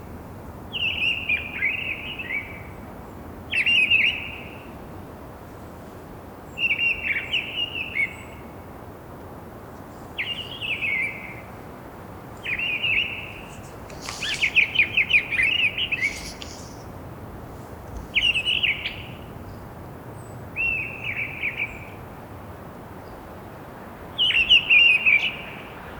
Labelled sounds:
Mistle Thrush (Turdus viscivorus)
- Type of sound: song
- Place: Nägelsee, Switzerland
- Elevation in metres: 650
- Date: 2024-02-03 08:39